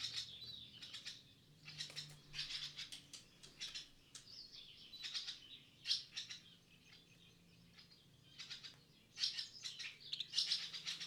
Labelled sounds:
Barn Swallow (Hirundo rustica)